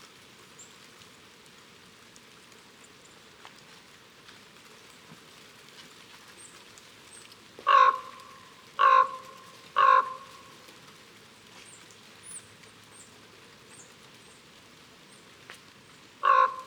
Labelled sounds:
Northern Raven (Corvus corax)
- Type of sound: call